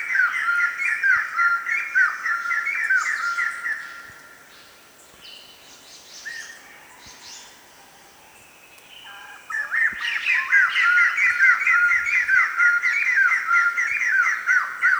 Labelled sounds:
White-crested Laughingthrush (Garrulax leucolophus)
- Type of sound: song